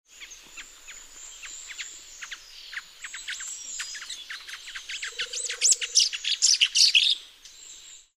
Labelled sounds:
Malagasy Bulbul (Hypsipetes madagascariensis)
- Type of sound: call
- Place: Ankarafantsika NP, Mahajanga, Madagascar
- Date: 2012-10-11 06:00